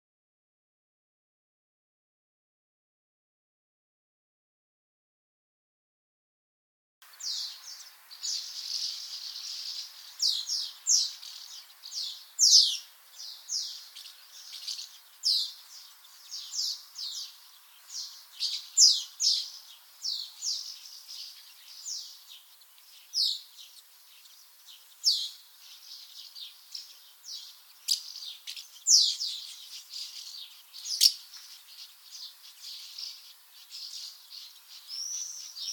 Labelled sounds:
Common House Martin (Delichon urbicum)
- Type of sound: alarm call, begging call, call, flight call, song
- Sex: female, male
- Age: juvenile
- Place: Söll, Rosenheim (near Gstadt), Oberbayern, Bayern, Germany
- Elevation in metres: 550
- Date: 2015-07-02 06:41